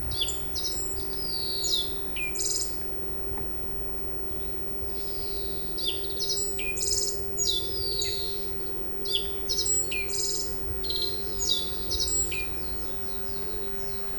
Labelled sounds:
Black-faced Bunting (Emberiza spodocephala)
- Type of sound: song
- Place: JST Japan Nishikaigan Park, Niigata
- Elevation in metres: 20
- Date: 2012-05-20 8:20